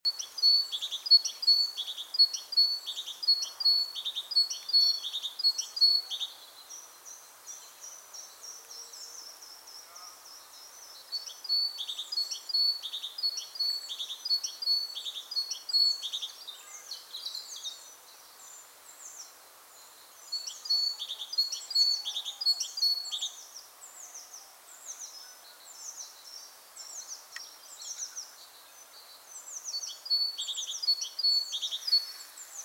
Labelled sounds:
Great Tit (Parus major)
- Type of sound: song
- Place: near Vogelbos, Meijendel, Zuid-Holland, Netherlands
- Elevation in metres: 10
- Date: 2014-04-06 12:18
- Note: Pair in oak tree along cycle track. Cloudy weather. I don't hear this song type very often, by the way. Recorded with internal microphone of Edirol R09-HR